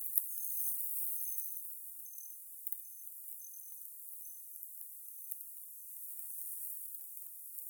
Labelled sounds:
Broad-tailed Hummingbird (Selasphorus platycercus)
- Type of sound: non-vocal, flight feather trill
- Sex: male
- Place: Las Vegas, Clark County, Nevada, United States
- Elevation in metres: 2600
- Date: 2023-06-04 05:24